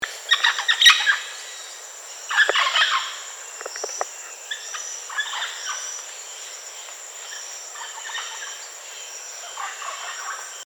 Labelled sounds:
Red-lored Amazon (Amazona autumnalis)
- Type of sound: call
- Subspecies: salvini
- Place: Humedal del Yalare, Esmeraldas, Ecuador
- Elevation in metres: 30
- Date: 2008-01-18 07:40